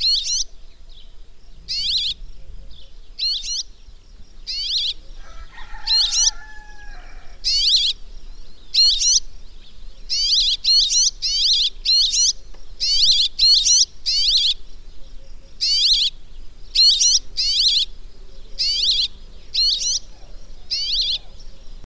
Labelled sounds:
Rock Sparrow (Petronia petronia)
- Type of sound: call